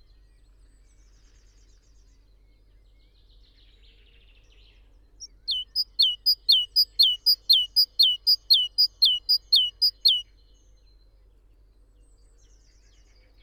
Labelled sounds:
Great Tit (Parus major)
- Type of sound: song